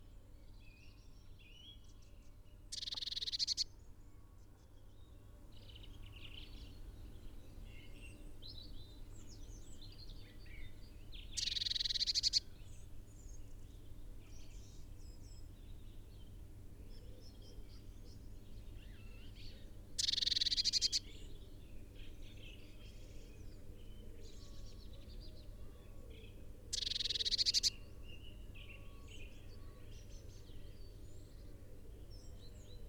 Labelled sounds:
Eurasian Blue Tit (Cyanistes caeruleus)
- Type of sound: call
- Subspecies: obscurus
- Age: adult
- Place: Ryedale District, (near Helperthorpe), North Yorkshire, England, United Kingdom
- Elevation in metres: 80
- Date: 2020-03-08 07:19